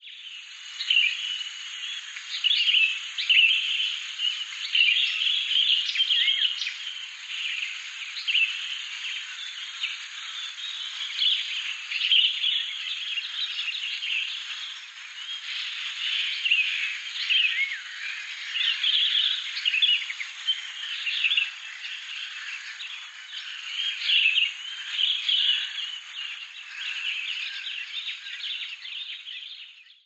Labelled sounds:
Sooty-headed Bulbul (Pycnonotus aurigaster)
- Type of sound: song
- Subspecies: aurigaster
- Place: Muara Angke, Jakarta, West Java, Indonesia
- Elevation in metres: 0
- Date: 2012-06-13 08:00